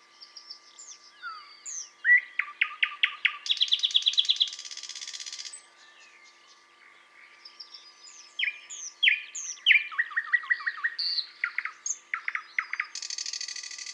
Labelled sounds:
Thrush Nightingale (Luscinia luscinia)